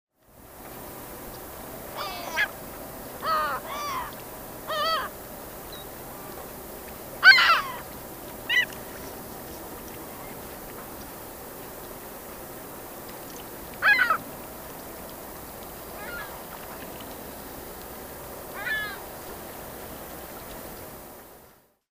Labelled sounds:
Ring-billed Gull (Larus delawarensis)
- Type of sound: flight call
- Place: Salton Sea rock wall, Calipatria, Imperial Co, California, United States
- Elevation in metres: -70
- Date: 2018-02-06 10:14
- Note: several in flight